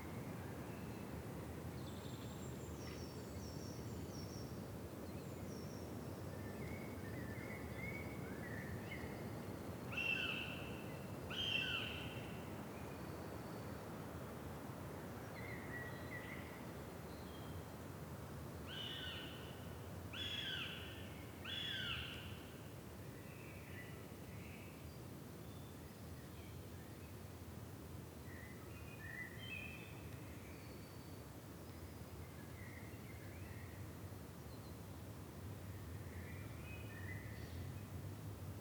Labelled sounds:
Northern Goshawk (Accipiter gentilis)